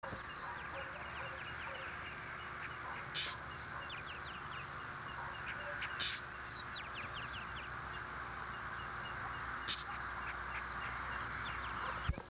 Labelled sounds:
White-banded Mockingbird (Mimus triurus)
- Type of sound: call
- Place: near Dunas, área de proteção ambiental, Las Acácias - Pelotas, Rio Grande do Sul, Brazil
- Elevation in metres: 0
- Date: 2008-08-10 07:55
- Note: In location, there was a group with 4 M.saturninus and 1 M.triurus lonely. In background there M.saturninus song